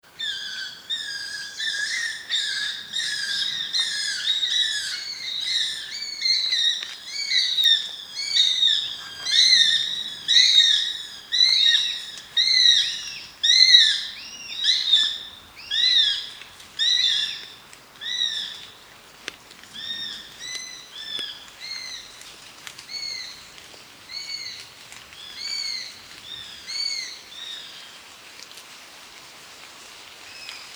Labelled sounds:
Eurasian Sparrowhawk (Accipiter nisus)
- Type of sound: begging call, call
- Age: juvenile
- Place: Naturpark Stromberg-Heuchelberg, Baden-Württemberg, Germany
- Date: 2014-07-21
- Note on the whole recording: Starting with excited begging calls (return of parent bird with prey?), then calming down a bit. Higher pitched calls probably male juvenile, lower pitched female juvenile. Mixed forest, dripping wet, cloudy, noon. No exact location due to conservation